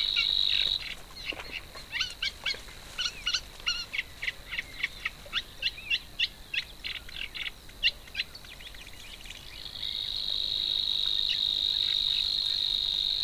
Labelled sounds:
Savi's Warbler (Locustella luscinioides)
- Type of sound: song